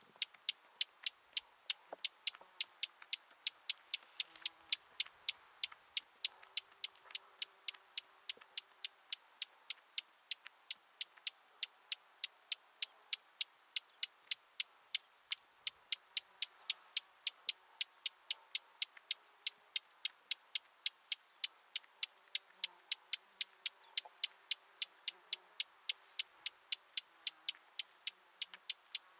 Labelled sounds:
Dusky Warbler (Phylloscopus fuscatus)